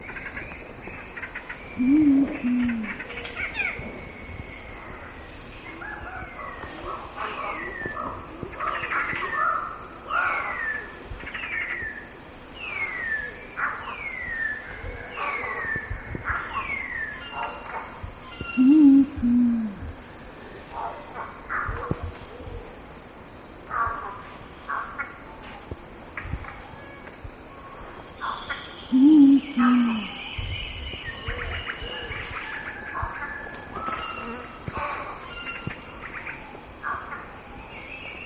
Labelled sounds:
Pinon's Imperial Pigeon (Ducula pinon)
- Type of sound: song
- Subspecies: pinon
- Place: Tangguh, West Papua, Indonesia
- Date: 2002-03-27 08:45